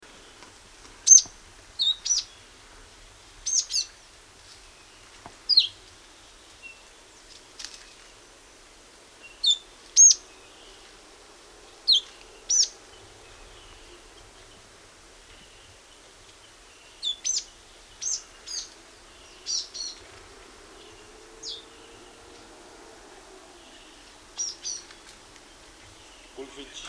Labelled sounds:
Rufous-vented Tit (Periparus rubidiventris)
- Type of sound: call
- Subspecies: beavani
- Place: Dangchhu, old highway, Wangdue Phodrang, Bhutan
- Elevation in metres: 3400
- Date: 2019-11-11 08:34